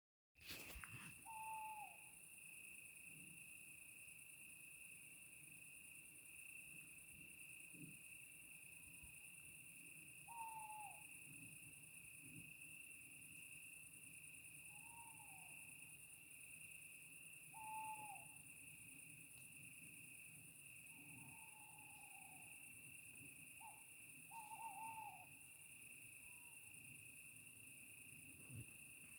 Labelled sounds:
Tawny Owl (Strix aluco)
- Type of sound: call
- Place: Albignac, Corrèze, Nouvelle-Aquitaine, France
- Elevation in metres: 340
- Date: 2020-08-14 23:00
- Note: Recording is not modified. Multiple birds communicating. Weather conditions were good, no wind, clear night sky, no moonlight